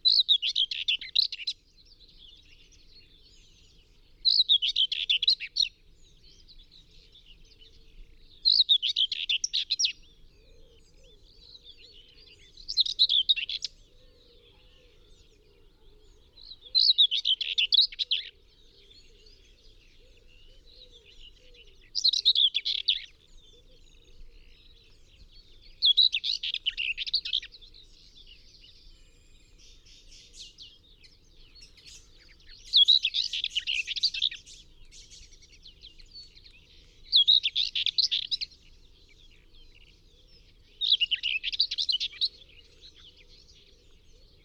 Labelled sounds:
Common Whitethroat (Curruca communis)
- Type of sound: song